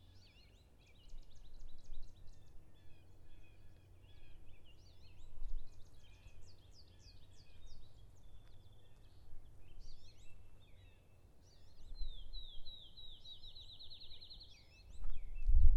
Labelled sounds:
Field Sparrow (Spizella pusilla)
- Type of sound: song